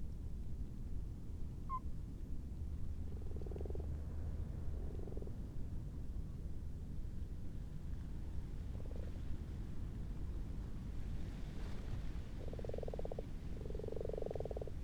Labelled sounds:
Common Frog (Rana temporaria)
- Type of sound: advertisement call